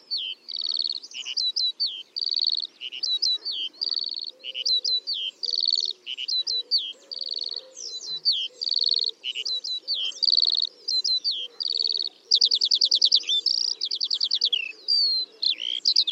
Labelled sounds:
Eurasian Skylark (Alauda arvensis)
- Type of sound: song